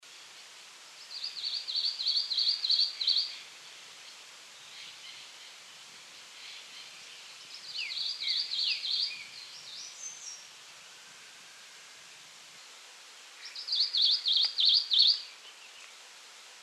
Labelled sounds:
Rufous-crowned Greenlet (Hylophilus poicilotis)
- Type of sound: song
- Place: Pedra Redonda, São Francisco Xavier, São José dos Campos, São Paulo, Brazil
- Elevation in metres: 1850
- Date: 2018-12-02 08:15
- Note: DCB 753-6